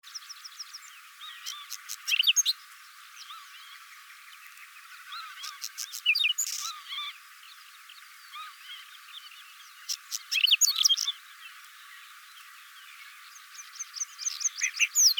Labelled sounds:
Whinchat (Saxicola rubetra)
- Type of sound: song
- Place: Khvadukasy, Krasnochetayskiy rayon, Chuvashia, Russian Federation
- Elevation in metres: 70
- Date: 2016-05-31 04:00